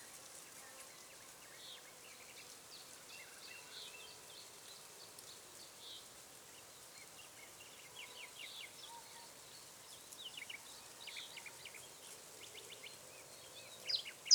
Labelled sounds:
Common Chiffchaff (Phylloscopus collybita)
- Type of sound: song